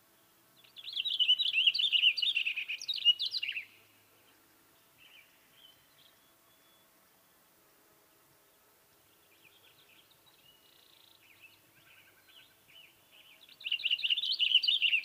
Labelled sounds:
Cassin's Finch (Haemorhous cassinii)
- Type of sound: song